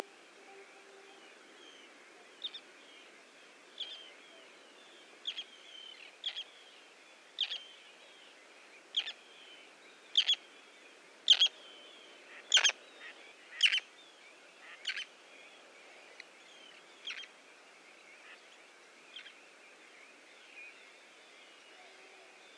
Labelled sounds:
Roseate Tern (Sterna dougallii)
- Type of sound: nocturnal flight call
- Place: Carne, Wexford, County Wexford, Ireland
- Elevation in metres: 0
- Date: 2022-07-10 02:30